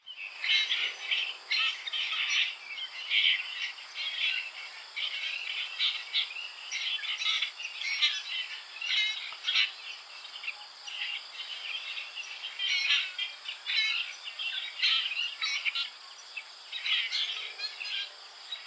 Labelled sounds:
Black Drongo (Dicrurus macrocercus)
- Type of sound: call, song
- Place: That Luang lake & fields, Vientiane Prefecture, Laos
- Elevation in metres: 160
- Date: 2021-04-11 07:30
- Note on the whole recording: Calls/song by small group on stop-over during migration